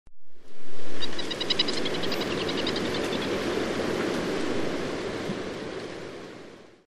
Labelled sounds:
Herald Petrel (Pterodroma heraldica)
- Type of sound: song
- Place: Mount Maungapu, Aitutaki, Cook Islands, New Zealand
- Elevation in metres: 80
- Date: 2012-07-25 17:06
- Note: Part of the sound of two birds in display flight. Unfortunately very windy and lots of palm trees rustling and hissing... Recording equipment: Telinga Pro 7 Stereo Dat Mic, Sound Devices 702